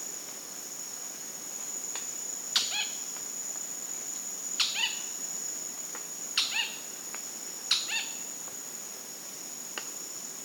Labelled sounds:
Olive-backed Foliage-gleaner (Automolus infuscatus)
- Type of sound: call